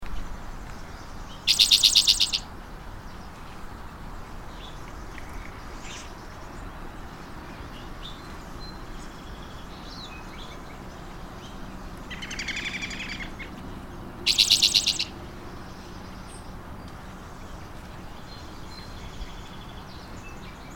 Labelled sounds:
Spotted Towhee (Pipilo maculatus)
- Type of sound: song
- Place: Swan Lake, Victoria, Vancouver Island, BC, Canada
- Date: 2012-07-11 06:23